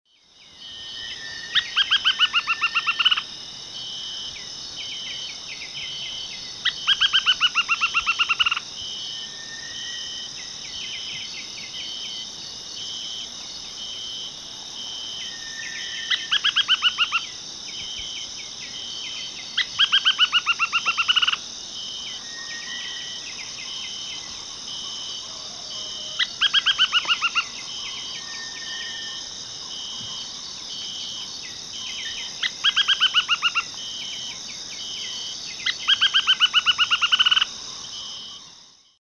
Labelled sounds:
Dark-breasted Spinetail (Synallaxis albigularis)
- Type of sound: song
- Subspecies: rodolphei
- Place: Napo: Archidona, Ecuador
- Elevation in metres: 600
- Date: 1999-08-06